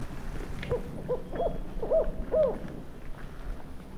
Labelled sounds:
Fulvous Owl (Strix fulvescens)
- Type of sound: song
- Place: Cañada de León, Santa Catarina Ixtepeji, Oaxaca, Mexico
- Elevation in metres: 2900
- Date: 2022-01-19 18:21